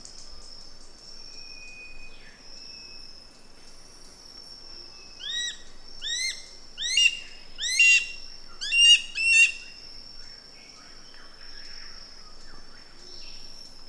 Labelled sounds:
Variable Goshawk (Accipiter hiogaster)
- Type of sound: call